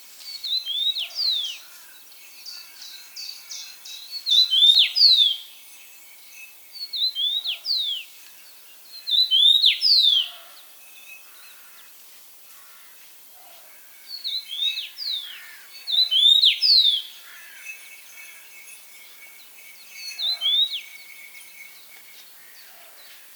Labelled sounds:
Common Rosefinch (Carpodacus erythrinus)
- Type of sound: song